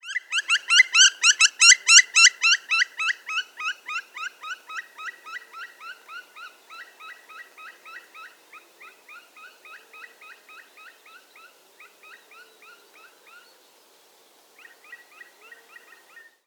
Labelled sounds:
Black Woodpecker (Dryocopus martius)
- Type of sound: flight call
- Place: Tromsdalen, Verdal, Nord-Trøndelag, Norway
- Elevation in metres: 260
- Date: 2016-02-09 13:00